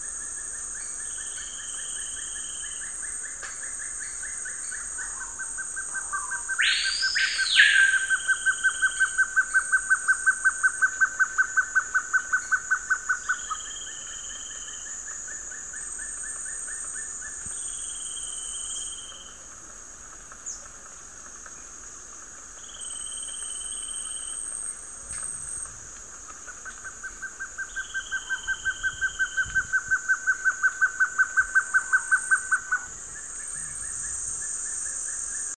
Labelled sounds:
Guianan Trogon (Trogon violaceus)
- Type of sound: song